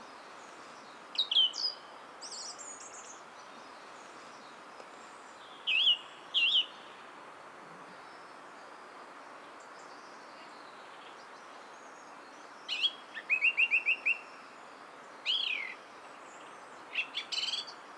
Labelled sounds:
Song Thrush (Turdus philomelos)
- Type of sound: song
- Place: IJsselstein, IJsselstein, Utrecht, Netherlands
- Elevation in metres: 0
- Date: 2020-02-15 07:30